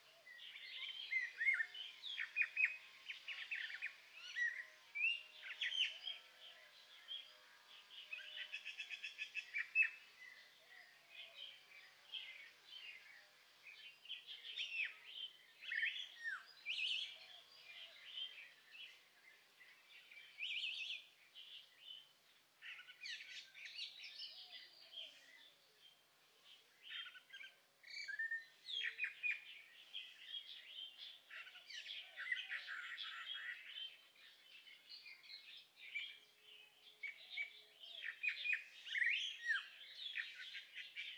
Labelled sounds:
Chinese Blackbird (Turdus mandarinus)
- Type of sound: song